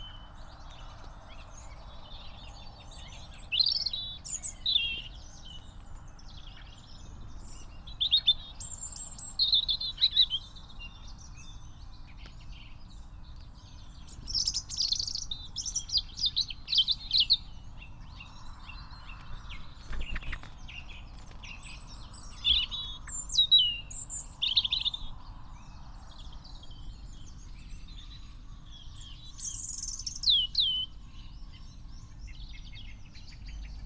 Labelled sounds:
European Robin (Erithacus rubecula)
- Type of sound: song